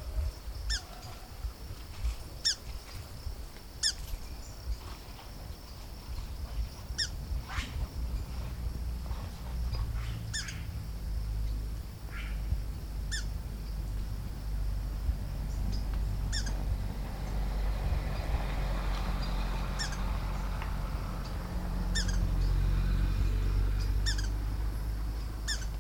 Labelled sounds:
Brazilian Ruby (Clytolaema rubricauda)
- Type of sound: song